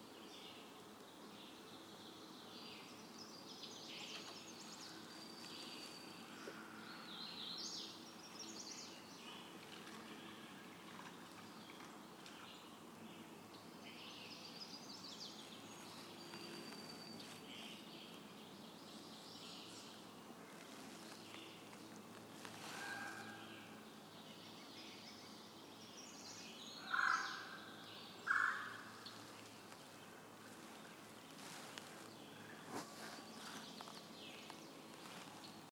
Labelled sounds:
Red-bellied Woodpecker (Melanerpes carolinus)
- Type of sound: song